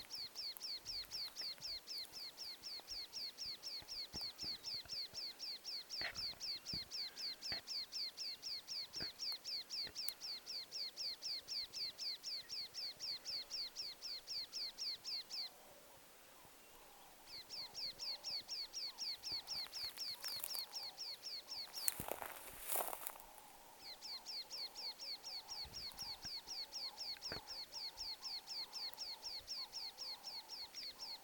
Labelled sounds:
Rufous-eared Warbler (Malcorus pectoralis)
- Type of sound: call